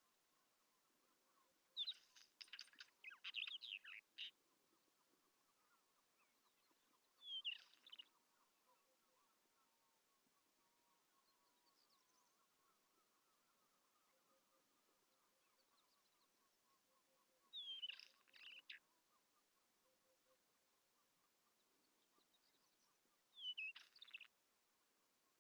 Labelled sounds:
Isabelline Wheatear (Oenanthe isabellina)